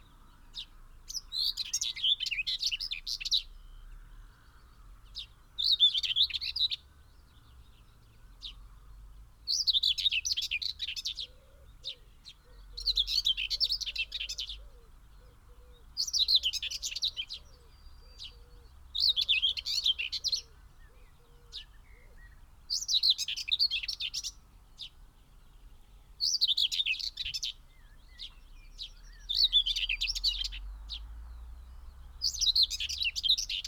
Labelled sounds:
Common Whitethroat (Curruca communis)
- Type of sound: song